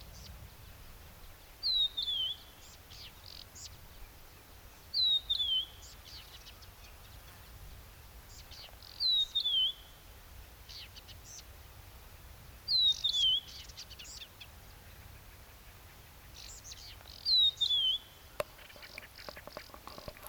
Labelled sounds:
Rufous-naped Lark (Mirafra africana)
- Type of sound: song